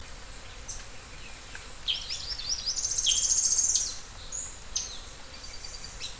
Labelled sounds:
Tropical Parula (Setophaga pitiayumi)
- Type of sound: song
- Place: Ubatuba - Folha Seca road, Sao Paulo, Brazil
- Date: 2004-07-23 11:15
- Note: ID certainty 100%. (Archiv. tape 322 side B track 13 seq. A)